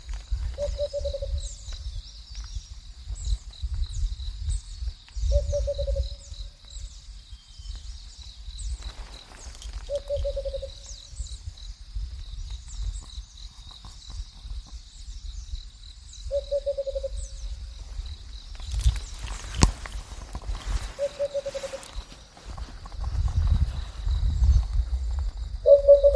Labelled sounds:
Mindanao Brown Dove (Phapitreron brunneiceps)
- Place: New Bataan, Compostela Valley, Davao Region, Philippines
- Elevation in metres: 1500
- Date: 2023-01-05 07:00